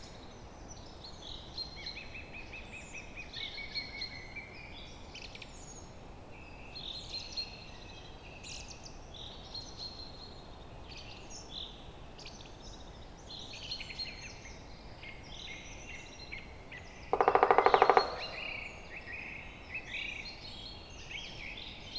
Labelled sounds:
Eurasian Three-toed Woodpecker (Picoides tridactylus)
- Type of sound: drumming